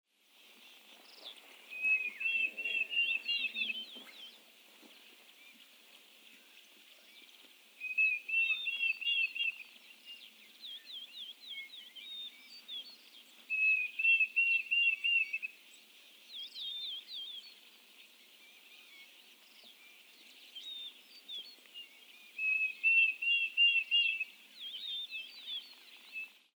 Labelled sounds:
Diederik Cuckoo (Chrysococcyx caprius)
- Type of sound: song
- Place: Grumeti Game Reserve, Mara, Tanzania
- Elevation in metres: 1200
- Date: 2011-11-15 06:54
- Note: Bird unseen. Habitat: dry wooded grassland